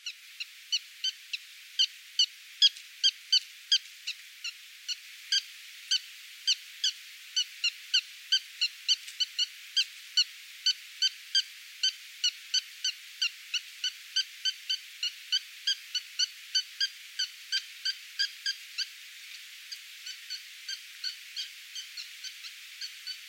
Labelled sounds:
Des Murs's Wiretail (Sylviorthorhynchus desmurii)
- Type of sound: call
- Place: Chonchi, Chiloe, X Región, Chile
- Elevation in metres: 10
- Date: 2015-04-22 10:00